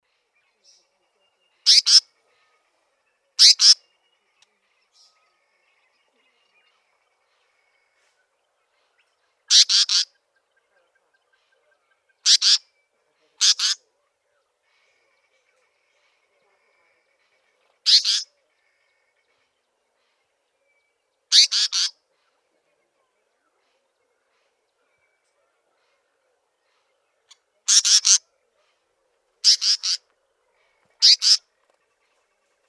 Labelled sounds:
African Paradise Flycatcher (Terpsiphone viridis)
- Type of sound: alarm call
- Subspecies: plumbeiceps
- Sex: female
- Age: adult
- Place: Mookgophong/Modimolle (near Euphoria Golf Estate and Hydro), Bosveld, Limpopo, South Africa
- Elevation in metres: 1100
- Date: 2006-02-03 07:00